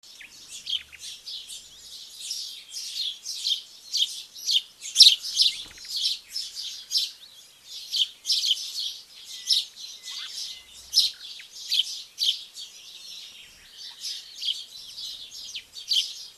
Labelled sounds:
House Sparrow (Passer domesticus)
- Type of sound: alarm call, begging call, call, flight call
- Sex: female, male
- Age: juvenile
- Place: cerca del pantano de la minilla, sevilla, andalucía, Spain
- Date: 2016-06-02
- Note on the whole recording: Parte 10 de 31. Una jornada en una colonia de cría de gorrión común ubicada en el puente que cruza un pequeño arroyo en el campo cerca de una explotación de ganado vacuno. Junto a los gorriones se oyen en segundo plano las especies forestales que comparten este hábitat y también el macho residente de ruiseñor común que vive en la orilla del este arroyo. De vez en cuándo algún depredador hace que todas las aves de la zona prorrumpan en llamadas de alarma. Algún mugido esporádico denota la cercanía de las vacas de esta explotación